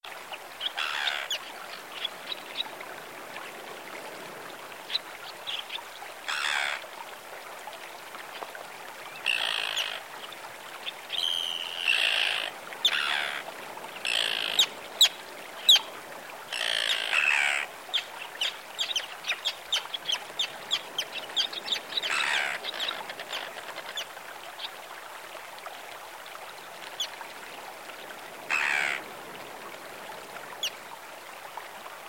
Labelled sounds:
Arctic Tern (Sterna paradisaea)
- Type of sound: call, flight call
- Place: Hotellneset, Longyearbyen, Norway
- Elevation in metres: 10
- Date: 2012-08-12 14:00